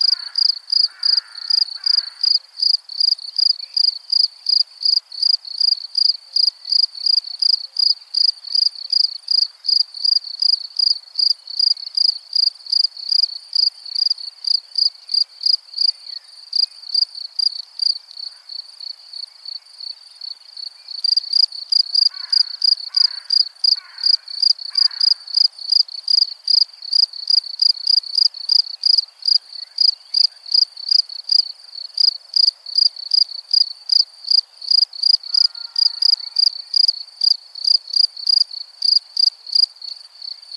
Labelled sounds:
Field Cricket (Gryllus campestris)
- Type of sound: courtship song